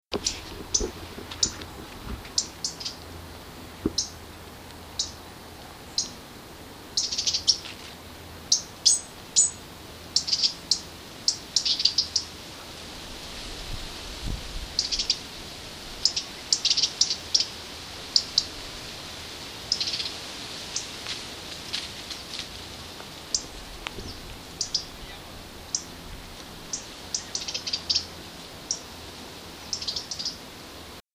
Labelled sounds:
European Robin (Erithacus rubecula)
- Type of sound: call
- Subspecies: rubecula
- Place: Biscarrosse, Landes, Aquitaine, France
- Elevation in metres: 20
- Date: 2013-10-03 12:00
- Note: One or two birds calling while we are walking along a stream between two lakes. Aquatic vegetation